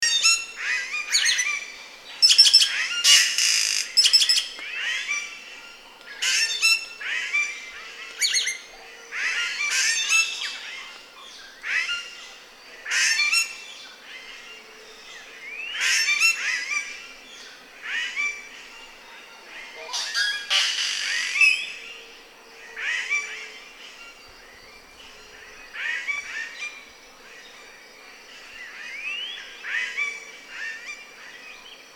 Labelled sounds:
Mexican Cacique (Cassiculus melanicterus)
- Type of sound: call
- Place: La Bajada, San Blas, Nayarit, Mexico
- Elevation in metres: 280
- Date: 2015-04-08 08:35